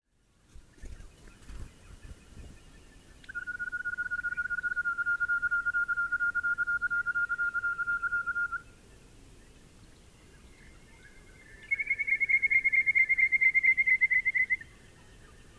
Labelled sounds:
Spiny-cheeked Honeyeater (Acanthagenys rufogularis)
- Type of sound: dawn song
- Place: Gluepot, Pastoral Unincorporated Area, South Australia, Australia
- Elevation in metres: 80
- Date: 2022-09-09 05:46
- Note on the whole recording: Recorded opposite Bellbird Campsite, part of the dawn chorus. Overcast skies. Thanks to Tim Morris for identifying via the Forum